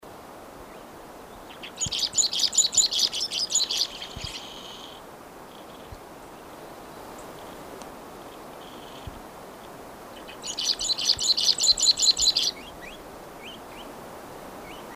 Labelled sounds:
Greater Yellow Finch (Sicalis auriventris)
- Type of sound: song
- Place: Embalse El Yeso, Chile
- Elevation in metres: 3050
- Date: 2008-12-22 09:30